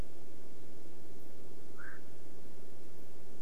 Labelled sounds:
Black-crowned Night Heron (Nycticorax nycticorax)
- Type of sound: nocturnal flight call
- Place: La Roche-sur-Yon, Vendée, Pays de la Loire, France
- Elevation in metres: 60
- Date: 2020-07-09 02:34
- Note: High Pass filter 220 Hz Pre-Amp 26 dB Gain 16 dB